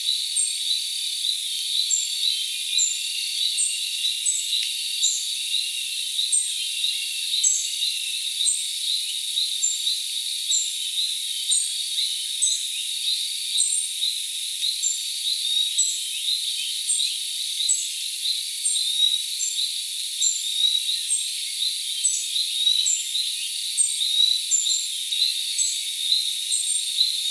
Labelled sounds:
African Dusky Flycatcher (Muscicapa adusta)
- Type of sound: call, song
- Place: Nyumbanitu, Udzungwa Mts, Iringa Region, Tanzania
- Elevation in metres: 1660
- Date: 2002-12-10
- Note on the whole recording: These high pitch and faint notes are part of both song and call. Spaced out they are call - close together and a bit more sweet they are part of the song